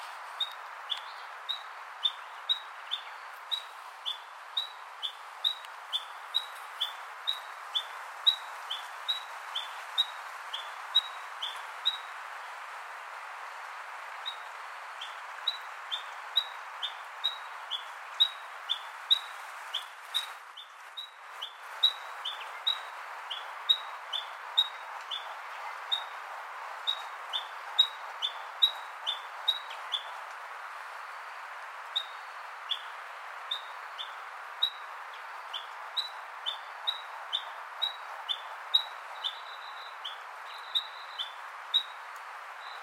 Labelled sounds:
Olive Sunbird (Cyanomitra olivacea)
- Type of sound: call
- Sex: male
- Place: Bizana, Transkei District, Eastern Cape, South Africa
- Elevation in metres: 30
- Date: 2018-11-08 10:00
- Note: Olive Sunbird male giving his typical two-note advertising call from the edge of coastal forest in early summer